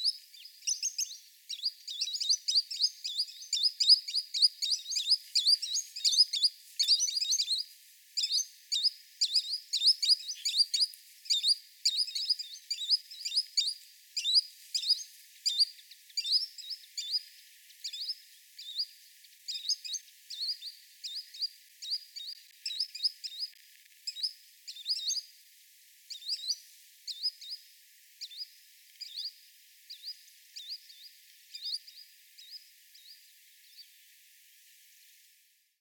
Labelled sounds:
Green Sandpiper (Tringa ochropus)